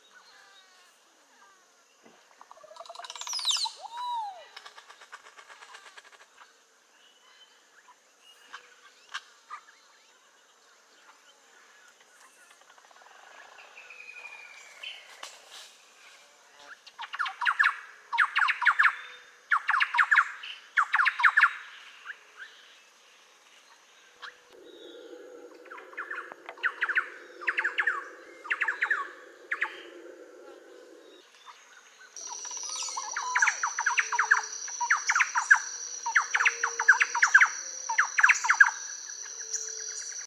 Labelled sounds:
Thrush-like Wren (Campylorhynchus turdinus)